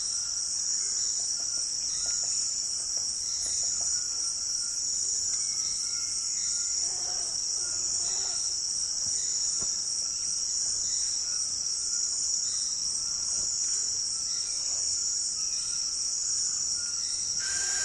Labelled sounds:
Southern Mealy Amazon (Amazona farinosa)